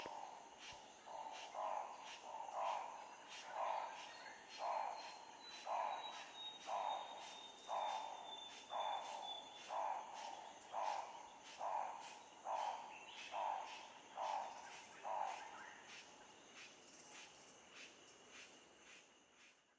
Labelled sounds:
Yellow-billed Turaco (Tauraco macrorhynchus)
- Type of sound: song
- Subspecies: macrorhynchus
- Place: Parc National de la Forêt du Banco, Abidjan, Ivory Coast
- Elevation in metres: 30
- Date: 2015-08-01 10:00
- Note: First 2 notes not recorded